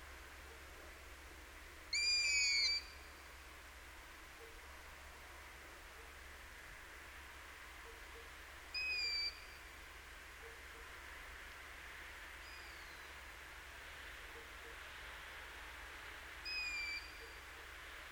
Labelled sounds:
Long-eared Owl (Asio otus)
- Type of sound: call fledglings